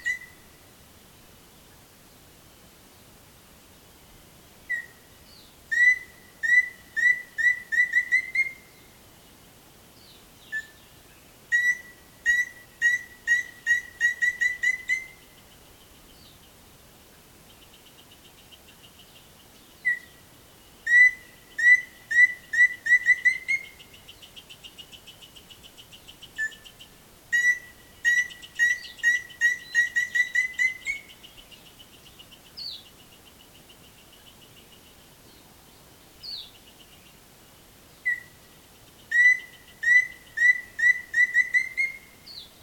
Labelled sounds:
Chestnut-naped Antpitta (Grallaria nuchalis)
- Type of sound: song